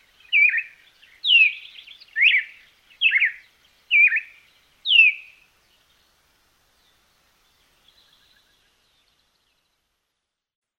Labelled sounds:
Red-crested Cardinal (Paroaria coronata)
- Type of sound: song